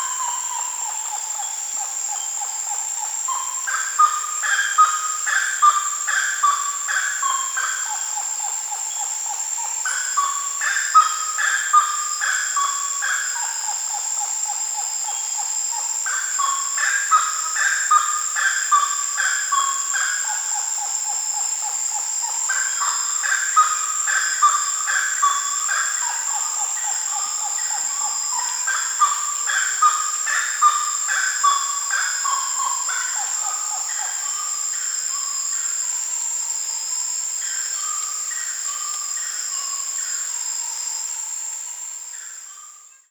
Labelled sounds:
Grey-cowled Wood Rail (Aramides cajaneus)
- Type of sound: song